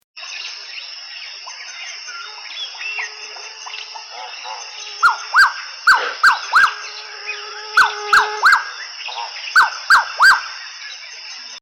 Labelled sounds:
Freckled Nightjar (Caprimulgus tristigma)
- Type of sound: call
- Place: Mihingo Lodge, Lake Mburo NP, Uganda
- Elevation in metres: 1322
- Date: 2010-03-30 18:15
- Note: Bird does a few 'plop' sounds followed by some grunt-like noises before going into the 'normal' call. Grunt sometimes done by 2nd bird of pair